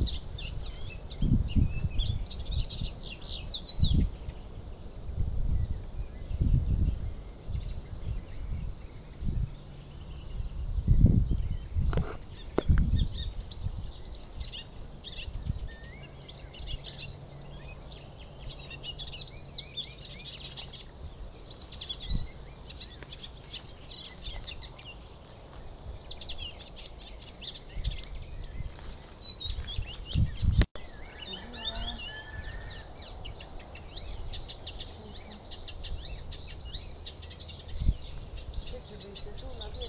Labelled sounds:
Icterine Warbler (Hippolais icterina)
- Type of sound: song